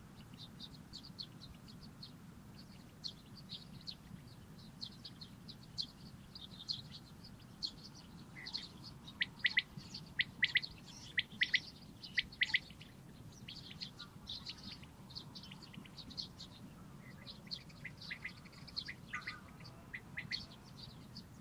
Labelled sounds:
Common Quail (Coturnix coturnix)